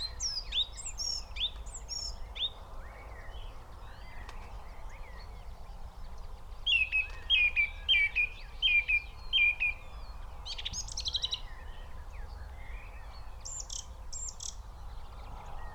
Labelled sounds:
Song Thrush (Turdus philomelos)
- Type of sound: song